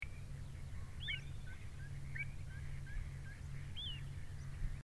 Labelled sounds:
Little Ringed Plover (Charadrius dubius)
- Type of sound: call
- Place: Frampton Marsh, Lincolnshire, United Kingdom
- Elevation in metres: 10
- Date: 2021-07-21 06:30
- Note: Calls from birds on dried muddy area